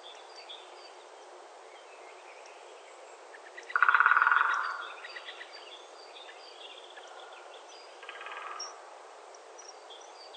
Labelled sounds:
Great Spotted Woodpecker (Dendrocopos major)